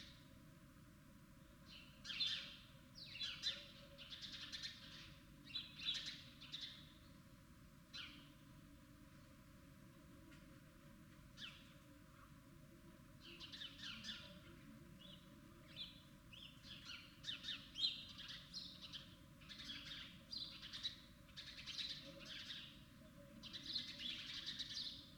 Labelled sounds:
House Sparrow (Passer domesticus)